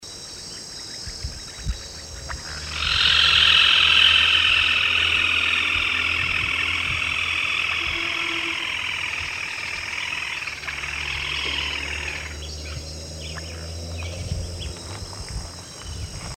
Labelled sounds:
Rufous-sided Crake (Laterallus melanophaius)
- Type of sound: song
- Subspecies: oenops
- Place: Zamora-Chinchipe: between Chinapinza and Paquisha, Ecuador
- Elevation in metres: 1300
- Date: 2003-01-03 18:30